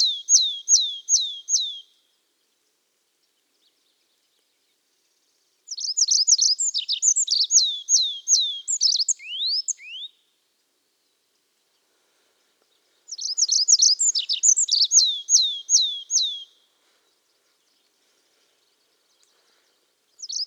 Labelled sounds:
Olive-backed Pipit (Anthus hodgsoni)
- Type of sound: song